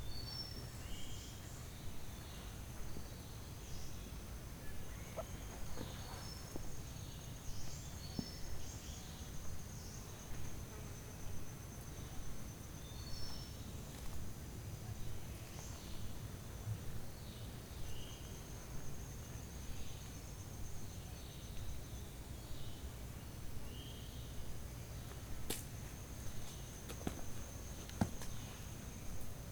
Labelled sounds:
Yellow-bellied Warbler (Abroscopus superciliaris)
- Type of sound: song